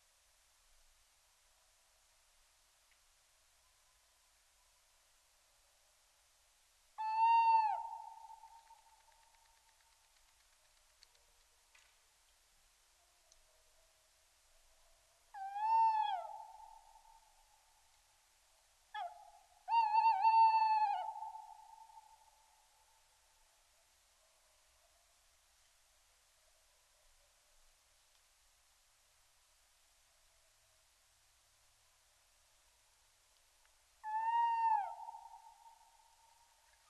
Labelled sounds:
Tawny Owl (Strix aluco)